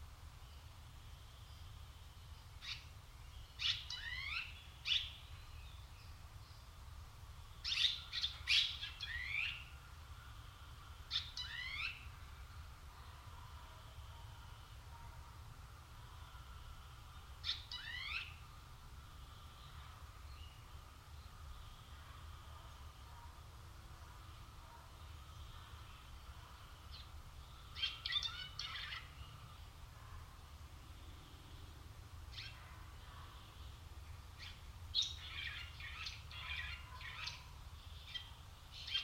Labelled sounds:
Red-rumped Swallow (Cecropis daurica)